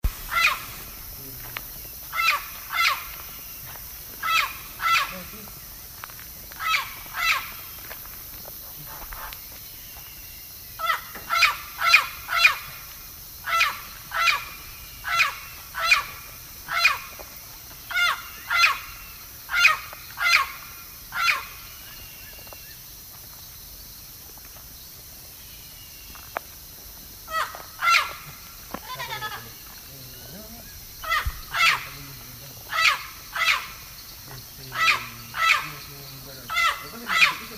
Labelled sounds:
Turquoise-fronted Amazon (Amazona aestiva)
- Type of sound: alarm call, call
- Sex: female, male
- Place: Parque Nacional Chaco, Chaco, Argentina
- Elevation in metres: 80
- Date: 2016-11-21 19:30
- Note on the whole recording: Pair calling from about 60ft up in a Eucalyptus after being flushed from their nearby nest. Amplified with Audacity